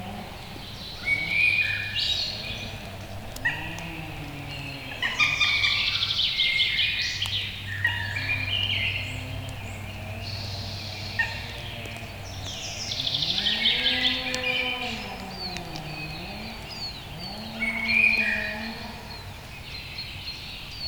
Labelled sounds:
Northern Goshawk (Accipiter gentilis)
- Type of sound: call